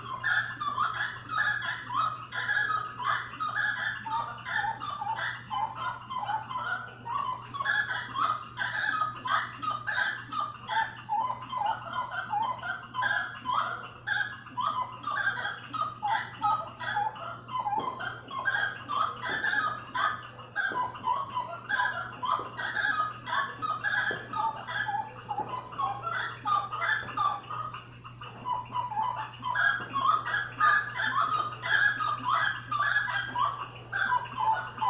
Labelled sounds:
Grey-cowled Wood Rail (Aramides cajaneus)
- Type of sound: song
- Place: El Valle de Antón, Coclé Province, Panama
- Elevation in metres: 600
- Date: 2020-12-31 18:45
- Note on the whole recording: Singing in the dark, about 7 m from our back door. Some New Year's Eve fireworks can be heard in the background